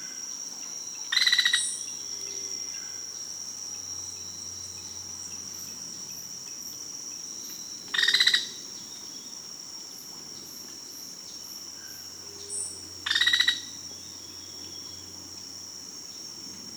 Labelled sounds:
Eye-ringed Tody-Tyrant (Hemitriccus orbitatus)
- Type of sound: song